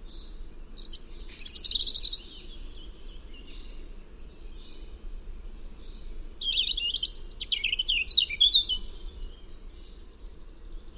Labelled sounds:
European Robin (Erithacus rubecula)
- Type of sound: song